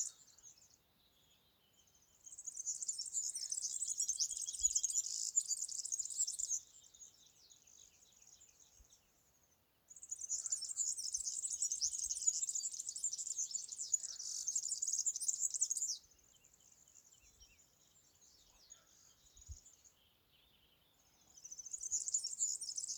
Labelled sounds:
European Serin (Serinus serinus)